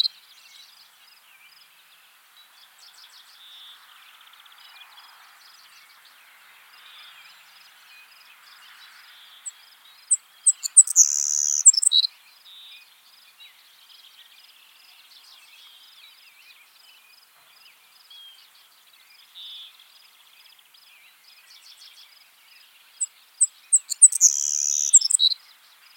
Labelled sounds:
Savannah Sparrow (Passerculus sandwichensis)
- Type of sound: song